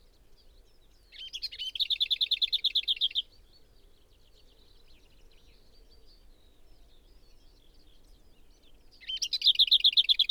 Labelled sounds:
Lesser Whitethroat (Curruca curruca)
- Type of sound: song